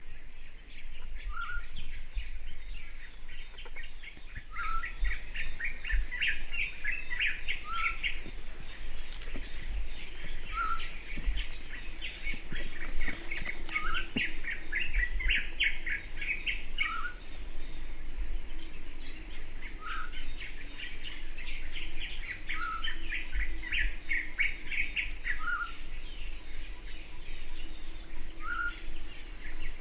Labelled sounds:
Equatorial Akalat (Sheppardia aequatorialis)
- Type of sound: song
- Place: Kahuzi-Biega National Park, Mount Bugulumiza, Congo (Democratic Republic)
- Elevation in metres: 2300
- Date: 2012-04-23
- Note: Natural vocalization. Bird seen